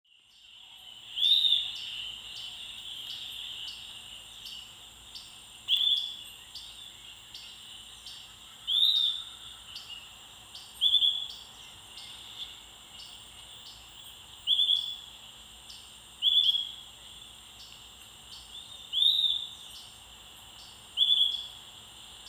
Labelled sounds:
Piratic Flycatcher (Legatus leucophaius)
- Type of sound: song
- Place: STRI laboratory, Isla Colon, Bocas del Toro, Panama
- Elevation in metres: 0
- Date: 2014-03-06 07:30